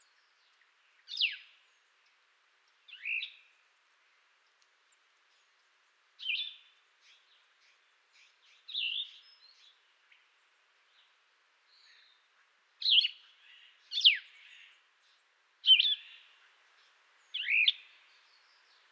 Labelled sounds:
Plumbeous Vireo (Vireo plumbeus)
- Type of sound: song